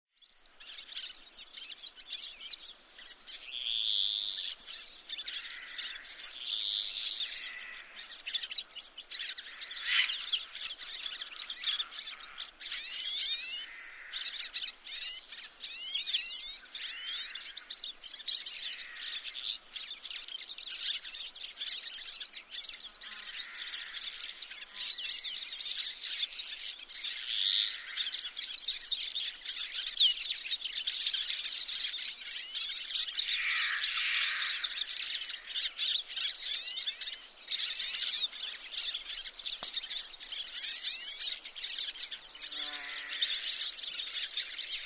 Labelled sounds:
Pine Siskin (Spinus pinus)
- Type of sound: call
- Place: Chiabal, Huehuetenango, Guatemala
- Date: 2024-02-16 12:00